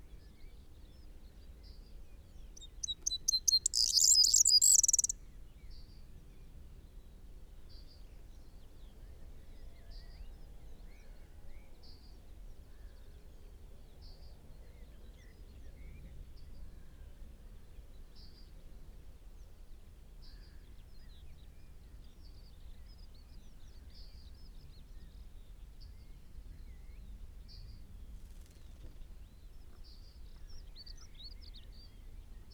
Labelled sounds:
Corn Bunting (Emberiza calandra)
- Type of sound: song
- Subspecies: calandra
- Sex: male
- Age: adult
- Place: Ryedale District (near East Lutton), North Yorkshire, England, United Kingdom
- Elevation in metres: 90
- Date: 2020-05-21 09:17